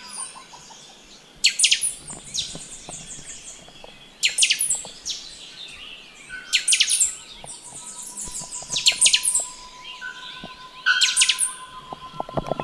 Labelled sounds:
Buffy-fronted Seedeater (Sporophila frontalis)
- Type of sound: song